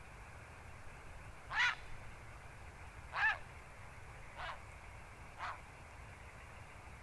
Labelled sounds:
Grey Heron (Ardea cinerea)
- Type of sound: flight call
- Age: adult
- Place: Arrondissement de Quimper (near Tréguennec), Finistere, Brittany, France
- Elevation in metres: 10
- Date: 2022-04-14 22:12